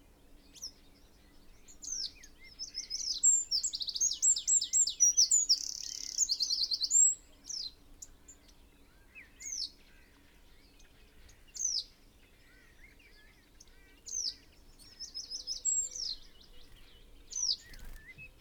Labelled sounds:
Western Yellow Wagtail (Motacilla flava)